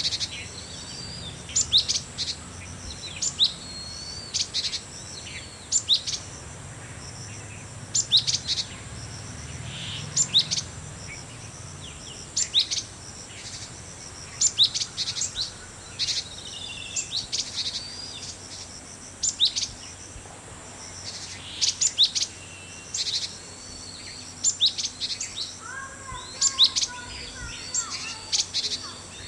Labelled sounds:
Cinereous Tit (Parus cinereus)
- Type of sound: call